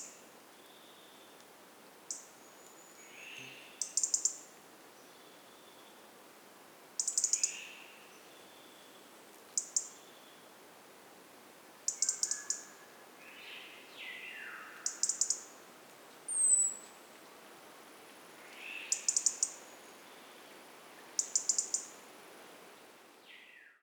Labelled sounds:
European Robin (Erithacus rubecula)
- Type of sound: alarm call